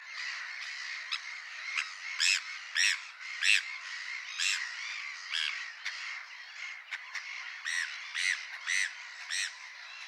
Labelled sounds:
Bonaparte's Gull (Chroicocephalus philadelphia)
- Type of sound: call, flight call
- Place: Storfjord, Troms, Norway
- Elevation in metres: 150
- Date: 2016-06-29 07:00
- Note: H5 Telinga stereo. Single bird in colony of 200 Black-headed gulls. Same bird as XC325322